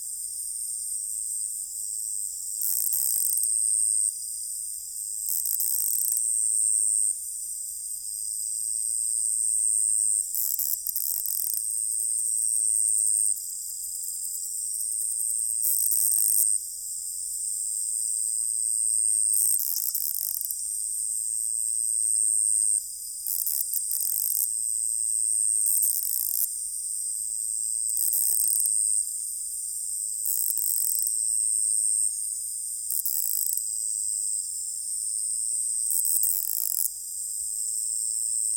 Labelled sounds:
Pacific Ducetia (Ducetia japonica)
- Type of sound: calling song